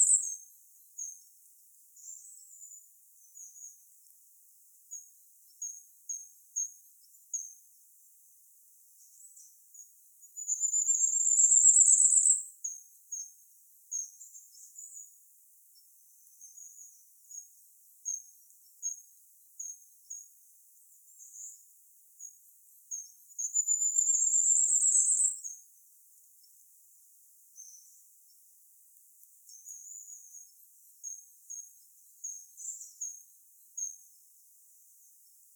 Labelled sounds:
Common Firecrest (Regulus ignicapilla)
- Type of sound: call